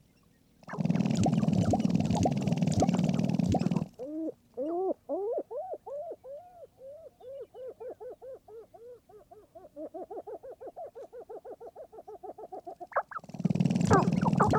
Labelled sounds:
Sharp-tailed Grouse (Tympanuchus phasianellus)
- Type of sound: song